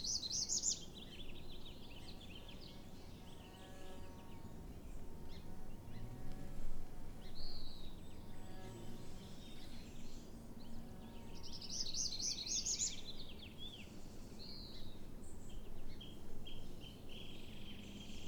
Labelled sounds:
Northern Parula (Setophaga americana)
- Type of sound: song